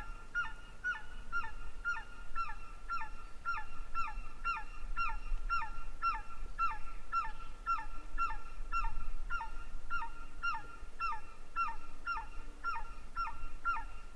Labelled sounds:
White-winged Guan (Penelope albipennis)
- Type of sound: call